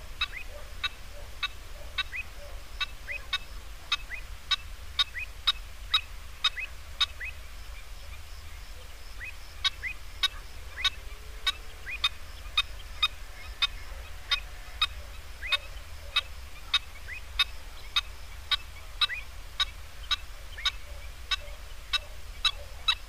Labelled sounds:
Black-winged Stilt (Himantopus himantopus)
- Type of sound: call